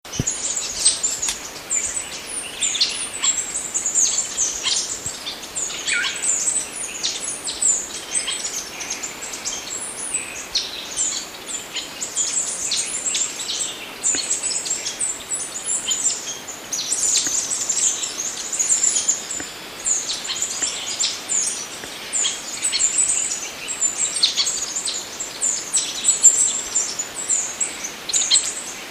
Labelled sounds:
Gilt-edged Tanager (Tangara cyanoventris)
- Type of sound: call, song
- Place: Viçosa, Minas Gerais, Brazil
- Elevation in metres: 800
- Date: 2012-10-10 07:30